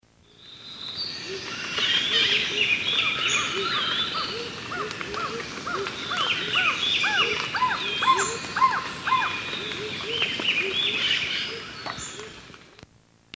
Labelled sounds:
Ecuadorian Trogon (Trogon mesurus)
- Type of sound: song
- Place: Loja: Tambo Negro 10 km E Macará, Ecuador
- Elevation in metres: 650
- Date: 1991-02-04 7:00